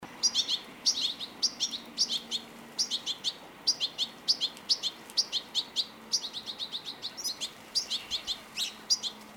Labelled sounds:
European Goldfinch (Carduelis carduelis)
- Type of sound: call
- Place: Thurrock (near Chafford Hundred), Essex, England, United Kingdom
- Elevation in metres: 20
- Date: 2014-07-12 06:00
- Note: juveniles calling with the adults feeding them